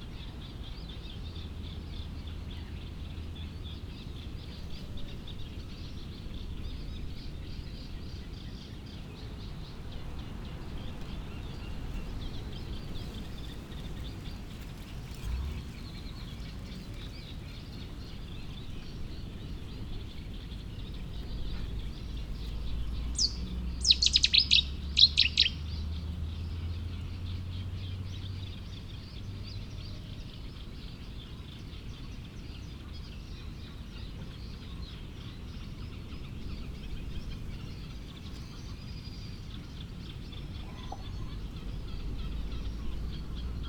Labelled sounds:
Cetti's Warbler (Cettia cetti)
- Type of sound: song